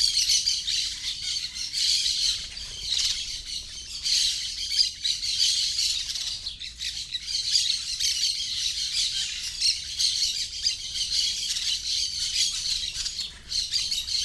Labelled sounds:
Yellow-chevroned Parakeet (Brotogeris chiriri)
- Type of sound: song